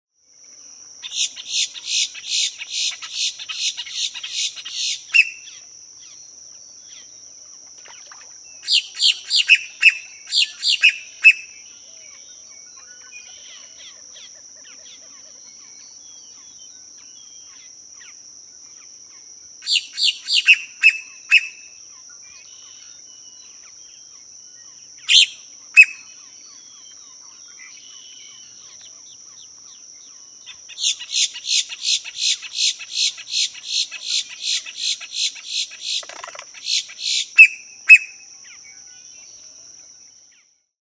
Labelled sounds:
Boat-tailed Grackle (Quiscalus major)
- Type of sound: song
- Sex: male
- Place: Black Point Wildlife Drive, Merritt Island NWR, Florida, United States
- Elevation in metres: 0
- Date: 2014-06-03 06:43
- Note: perched on small mangrove over wetlands